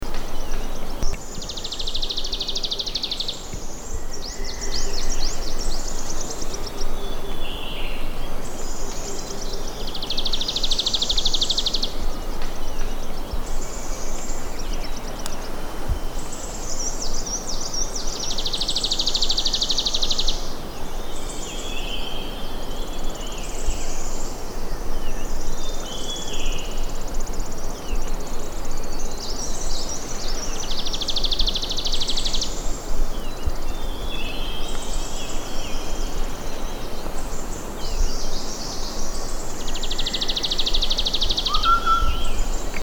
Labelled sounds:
Sikkim Treecreeper (Certhia discolor)
- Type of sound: song
- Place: Mandala Pass, Arunachal Pradesh, India
- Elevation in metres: 2000
- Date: 2012-04-20 07:30
- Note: Calling from high in a deciduous tree in relativley good mixed forest